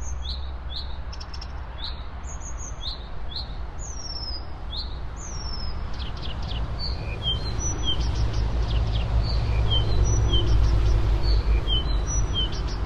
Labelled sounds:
Blyth's Reed Warbler (Acrocephalus dumetorum)
- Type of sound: song